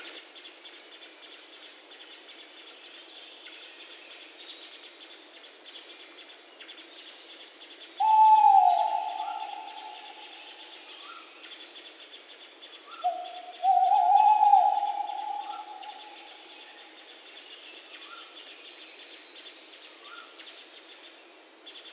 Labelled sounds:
Tawny Owl (Strix aluco)
- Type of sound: call, song
- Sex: female, male
- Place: Fischach (near Augsburg), Schwaben, Bayern, Germany
- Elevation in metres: 500
- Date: 2016-06-25 04:00
- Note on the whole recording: in mixed forest --sound was trapped .(hab.2b) ...vielen dank an 'katha u. max', die meinen recorder vorort brachten! --this is selected "Strix aluco" from: XC328811